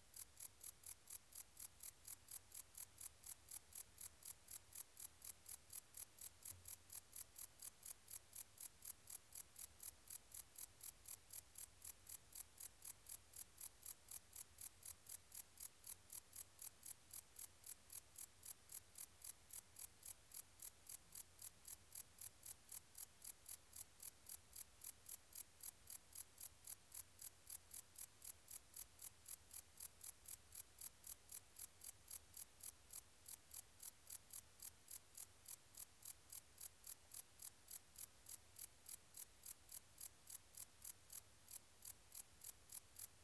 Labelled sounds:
Bog Bush-cricket (Metrioptera brachyptera)
- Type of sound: calling song